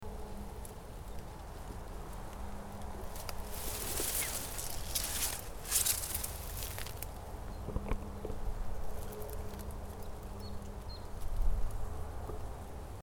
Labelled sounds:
Dot-winged Crake (Laterallus spiloptera)
- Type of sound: call
- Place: Rio Luján 3 (Reserva Otamendi), Campana, Prov. Buenos Aires, Argentina
- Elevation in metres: 18
- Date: 2010-10-15 13:13